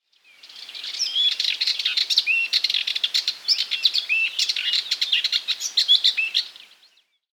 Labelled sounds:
Sardinian Warbler (Curruca melanocephala)
- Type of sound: song
- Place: Sierra de las Nieves (near Ojén), Málaga, Andalusia, Spain
- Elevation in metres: 850
- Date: 2014-06-11 07:30
- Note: Short song phrase